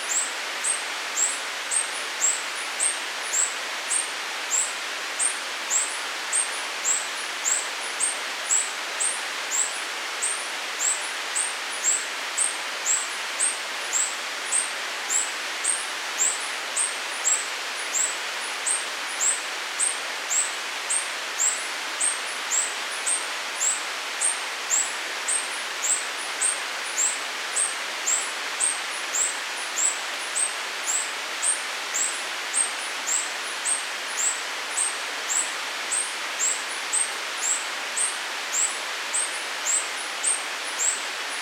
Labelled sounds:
Tawny-bellied Hermit (Phaethornis syrmatophorus)
- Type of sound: song